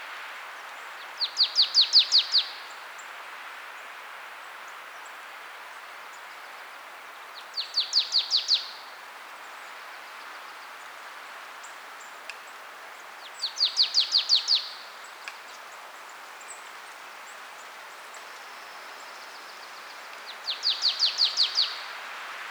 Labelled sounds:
Marsh Tit (Poecile palustris)
- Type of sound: song